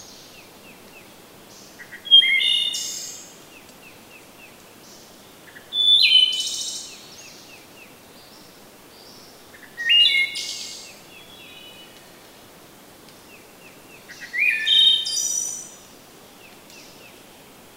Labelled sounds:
Wood Thrush (Hylocichla mustelina)
- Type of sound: song